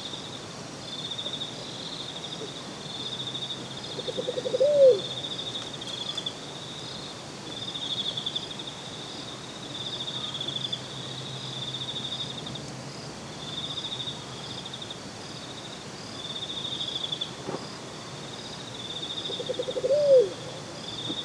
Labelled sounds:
Southern White-faced Owl (Ptilopsis granti)
- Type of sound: song